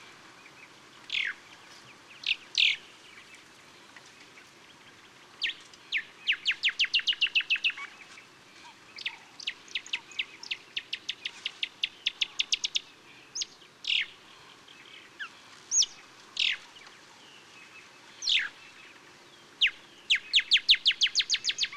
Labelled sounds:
Kalahari Scrub Robin (Cercotrichas paena)
- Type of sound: song